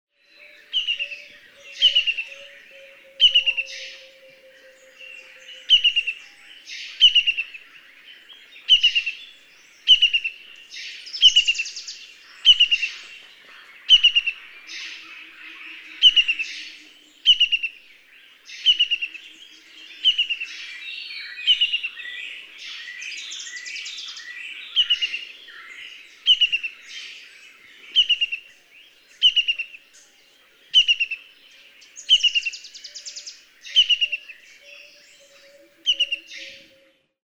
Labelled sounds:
Brown-hooded Kingfisher (Halcyon albiventris)
- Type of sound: song
- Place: Kasanka National Park, Northern Province, Zambia
- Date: 2016-09-22 06:00